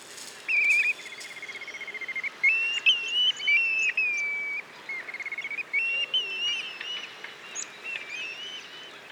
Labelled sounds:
Grey Plover (Pluvialis squatarola)
- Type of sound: call, flight call
- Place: Lège-Cap-Ferret, Gironde, Nouvelle-Aquitaine, France
- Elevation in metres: 10
- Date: 2019-10-21 09:00